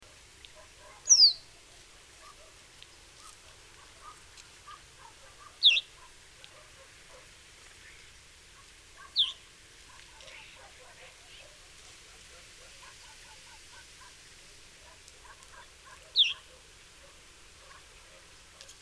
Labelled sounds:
Common Reed Bunting (Emberiza schoeniclus)
- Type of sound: call roost
- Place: Stawy w miejscowości Wilga, Ponds in Golden Oriole village, Poland
- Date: 2012-10-28 17:30
- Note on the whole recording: 3 types of call alarm and two communication on the roost